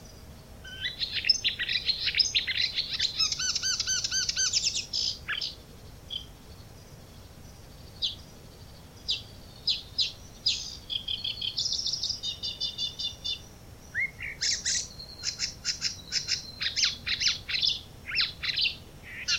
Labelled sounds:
Marsh Warbler (Acrocephalus palustris)
- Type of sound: song